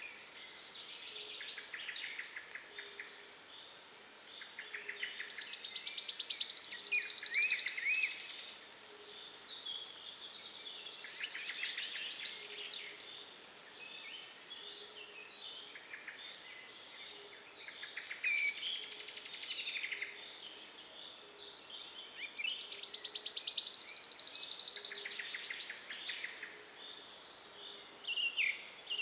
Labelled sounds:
Wood Warbler (Phylloscopus sibilatrix)
- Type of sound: song